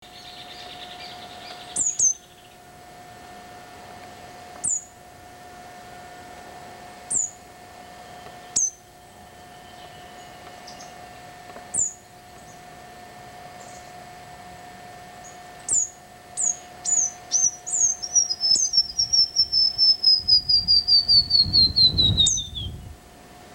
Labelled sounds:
White-rimmed Warbler (Myiothlypis leucoblephara)
- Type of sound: call, song
- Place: Estância Santa Maria - Jaguarão, Rio Grande do Sul, Brazil
- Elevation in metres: 25
- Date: 2005-09-08 09:23